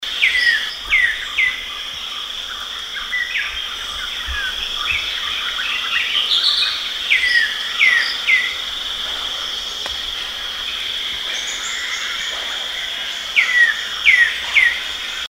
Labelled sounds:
African Emerald Cuckoo (Chrysococcyx cupreus)
- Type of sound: song
- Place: Mount Kupe, Max's Trail, Nyasoso, Cameroon
- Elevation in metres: 1300
- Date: 2012-03-31
- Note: Singing from a vine tangle in open forest